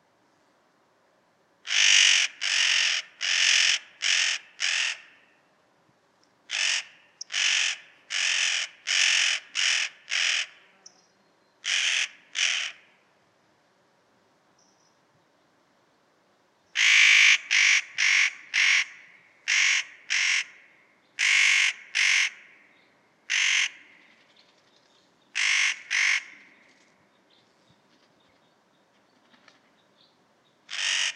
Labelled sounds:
Spotted Nutcracker (Nucifraga caryocatactes)
- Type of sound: call